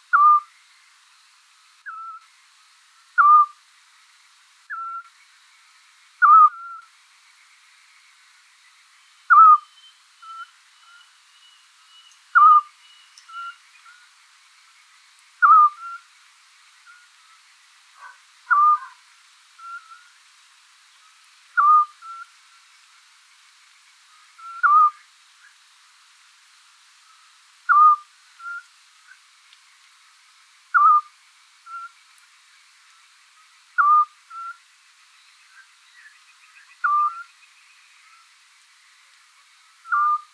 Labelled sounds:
Eurasian Scops Owl (Otus scops)
- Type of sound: song